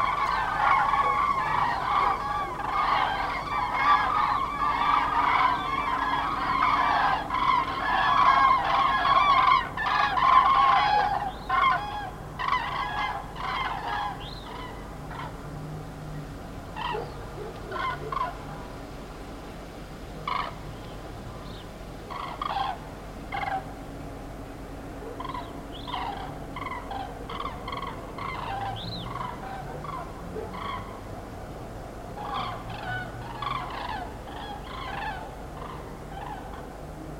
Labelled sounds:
Common Crane (Grus grus)
- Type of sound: nocturnal flight call